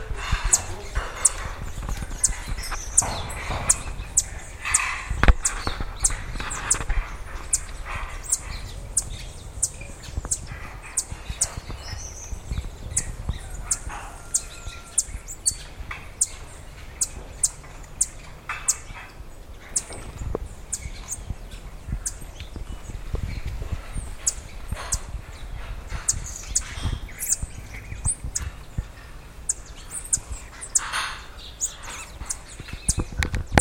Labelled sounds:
Green Honeycreeper (Chlorophanes spiza)
- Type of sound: call
- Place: Bairro do Guaraú, Peruíbe-SP, Brazil
- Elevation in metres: 10
- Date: 2014-08-01 16:30